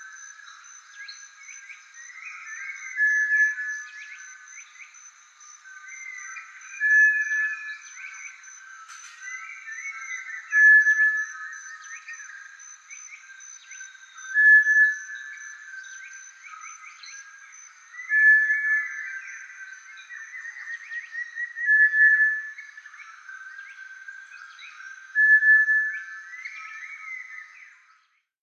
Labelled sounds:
Cinereous Tinamou (Crypturellus cinereus)
- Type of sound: song